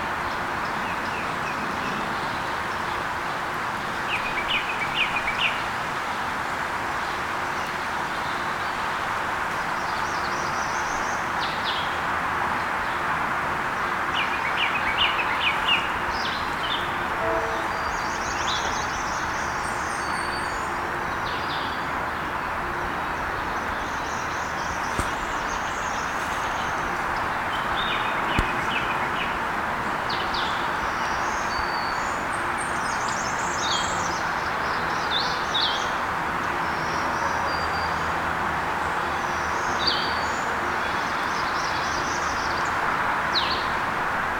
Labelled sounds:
Northern Parula (Setophaga americana)
- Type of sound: song